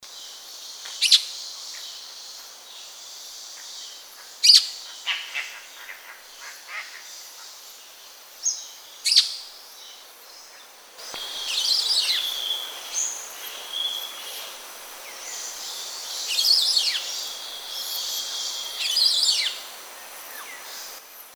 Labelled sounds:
White-bellied Cuckooshrike (Coracina papuensis)
- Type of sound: call, song
- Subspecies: perpallida
- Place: Kolombangara, Hambere-Camp Prof route 150-300m, New Georgia Group, Western Province, Solomon Islands
- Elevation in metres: 200
- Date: 2015-09-05 07:10